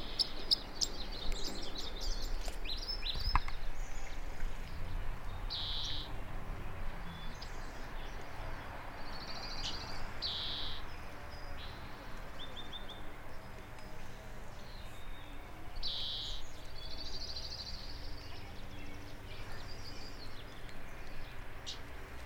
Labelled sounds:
Common Yellowthroat (Geothlypis trichas)
- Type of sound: song